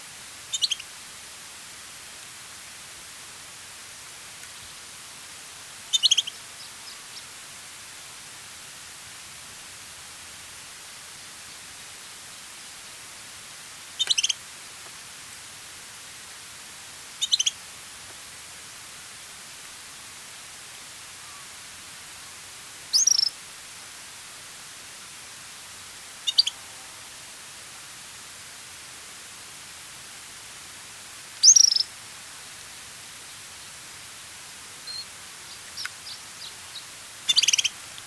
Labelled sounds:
Canary Islands Chiffchaff (Phylloscopus canariensis)
- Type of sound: call
- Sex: female
- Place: Tenerife (near Vilaflor), Santa Cruz de Tenerife, Canarias, Spain
- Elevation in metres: 1400
- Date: 2017-01-11 09:30
- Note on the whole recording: Zoom H4n and Sennheiser ME66